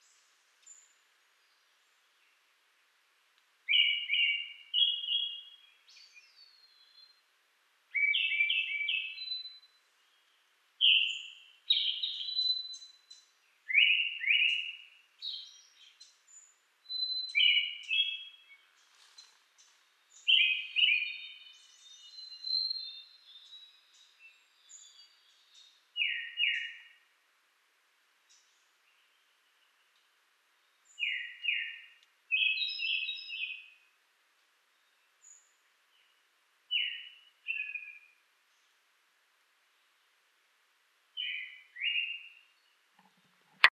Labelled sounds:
Black Thrush (Turdus infuscatus)
- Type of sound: song